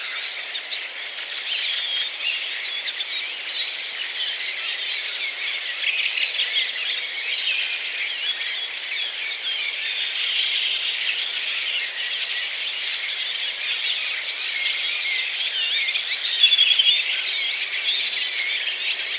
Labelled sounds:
Redwing (Turdus iliacus)
- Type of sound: song, subsong
- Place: Landkreis Vorpommern-Greifswald (near Wackerow), Mecklenburg-Vorpommern, Germany
- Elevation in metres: 10
- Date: 2021-03-31 18:00
- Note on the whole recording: a big flock of Redwings in about 200m distance; group song; Tascam DR-100 MKiii + 40 cm parabola; wav: 48khz 24bit; 59s; mp3: 320kBps HP1000Hz 12dB